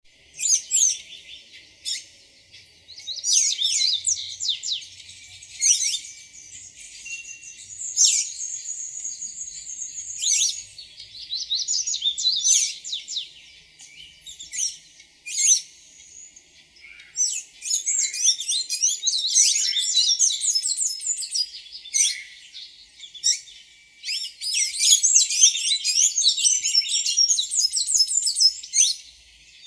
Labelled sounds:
Blue-grey Tanager (Thraupis episcopus)
- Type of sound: song
- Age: adult
- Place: Fusagasugá, Cundinamarca, Barrio Manila, Colombia
- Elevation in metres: 1699
- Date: 2018-07-08 07:37
- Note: Noise reduction. Slight audio amplification. Individual among the branches of a solanaceae tree eating fruits